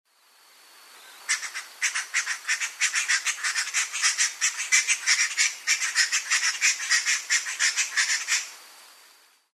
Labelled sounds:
Band-backed Wren (Campylorhynchus zonatus)
- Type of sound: call
- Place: Selva Negra, Nicaragua
- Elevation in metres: 1400